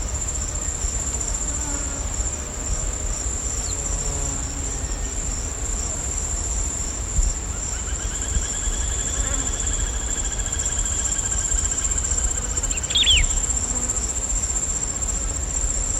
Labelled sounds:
Wedge-tailed Grass Finch (Emberizoides herbicola)
- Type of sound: song